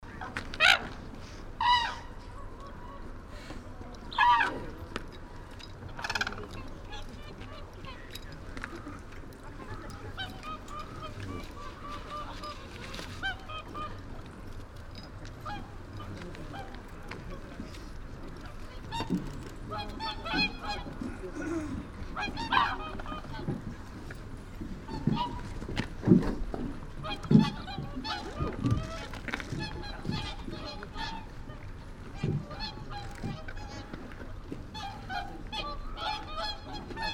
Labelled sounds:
Red-crowned Crane (Grus japonensis)
- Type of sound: call
- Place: Kushiro, Japan
- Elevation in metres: 40
- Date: 2008-02-25 14:25